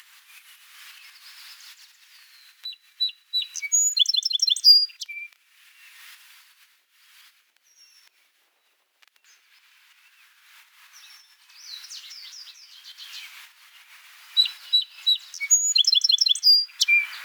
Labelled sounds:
Song Sparrow (Melospiza melodia)
- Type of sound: song
- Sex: male
- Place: Cape Cod (near Barnstable), Barnstable County, Massachusetts, United States
- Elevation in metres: 0
- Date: 2019-06-19 07:00
- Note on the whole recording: Single individual calling